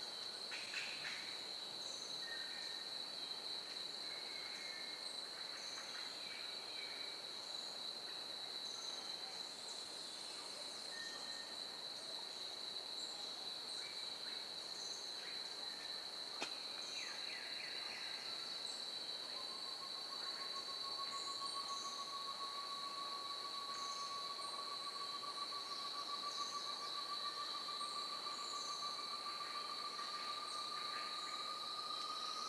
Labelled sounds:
Schwartz's Antthrush (Chamaeza turdina)
- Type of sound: song